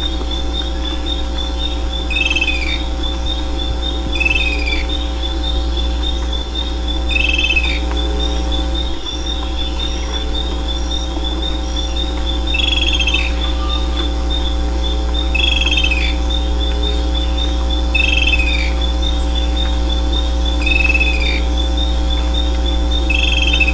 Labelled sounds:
White-bellied Pygmy Tyrant (Myiornis albiventris)
- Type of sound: song?